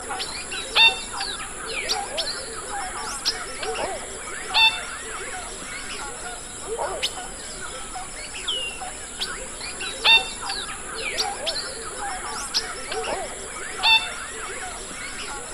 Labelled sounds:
Least Grebe (Tachybaptus dominicus)
- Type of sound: call
- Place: San Pablo marsh, Carabobo, Venezuela
- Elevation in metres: 0
- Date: 1996-07-27 07:30
- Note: ID certainty 80%. (Archiv. tape 46 side A track 27 seq. A)